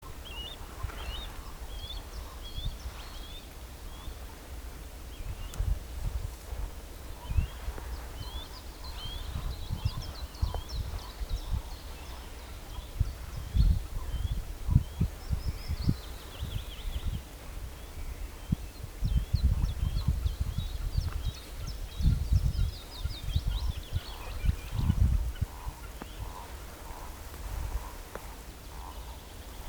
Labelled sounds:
Western Osprey (Pandion haliaetus)
- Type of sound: flight call, song
- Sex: male
- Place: Kilemarskiy rayon, Respublika Mariy El, Russian Federation
- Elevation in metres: 90
- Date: 2017-04-29 11:00